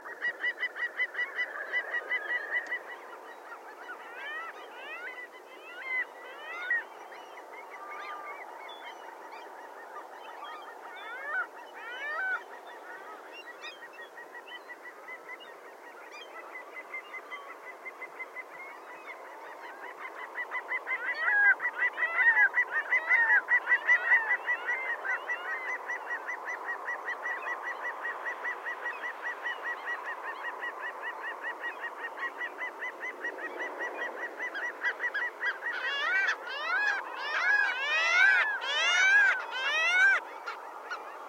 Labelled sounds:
Parasitic Jaeger (Stercorarius parasiticus)
- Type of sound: call, flight call
- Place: Brensholmenmyra, Tromsø, Troms, Norway
- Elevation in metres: 40
- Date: 2016-05-27 00:00
- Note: Zoom H5 - Telinga stereo